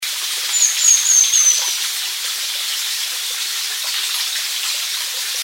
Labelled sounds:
Pin-tailed Manakin (Ilicura militaris)
- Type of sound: song
- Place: Parque Estadual Intervales, SP, Brazil
- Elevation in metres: 850
- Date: 2005-05-19 16:30